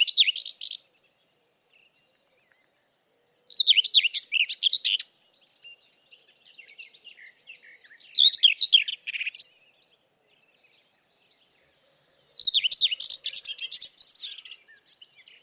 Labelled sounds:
Common Whitethroat (Curruca communis)
- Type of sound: song